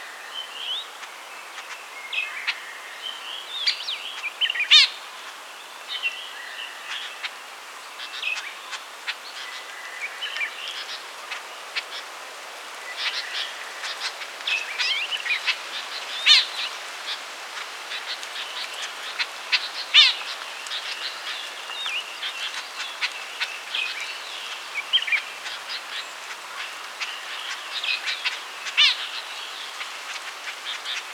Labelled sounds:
Ashy Woodswallow (Artamus fuscus)